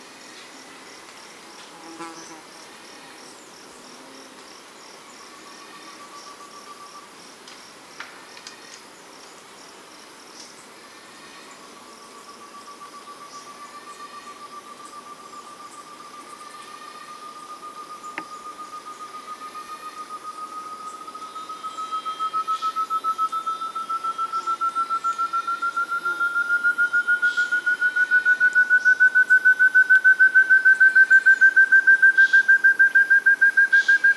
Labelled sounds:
Cryptic Antthrush (Chamaeza meruloides)
- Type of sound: song